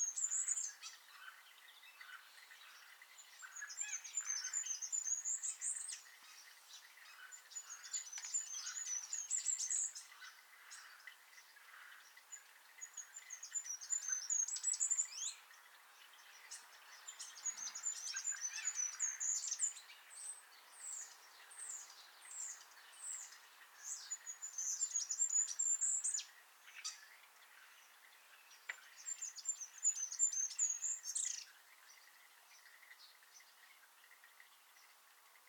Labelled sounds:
Goldcrest (Regulus regulus)
- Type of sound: song